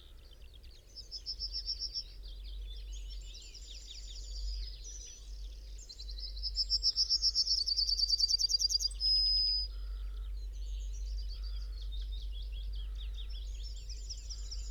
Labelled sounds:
Yellowhammer (Emberiza citrinella)
- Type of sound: song